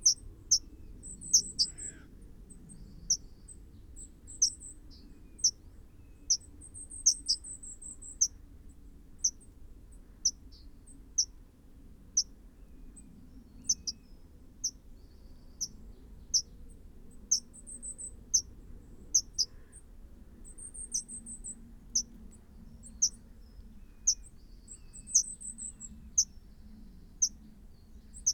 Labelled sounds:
Yellowhammer (Emberiza citrinella)
- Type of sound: call